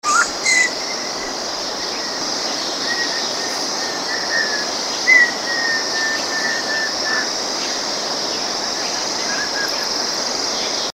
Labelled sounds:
White-crested Laughingthrush (Garrulax leucolophus)
- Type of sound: call
- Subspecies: leucolophus
- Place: Tingtibi, Zhemgang, Bhutan
- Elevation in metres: 550
- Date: 2012-11-12 16:00